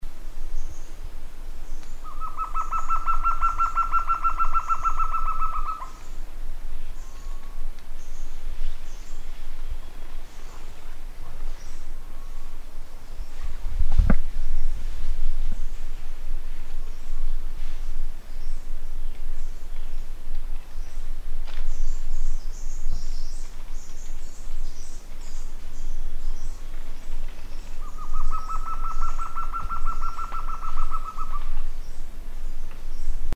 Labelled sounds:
Ward's Trogon (Harpactes wardi)
- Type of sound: song
- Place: Eaglenest Wildlife Sanctuary, Arunachal Pradesh, India
- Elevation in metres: 2550
- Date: 2011-04-18 09:45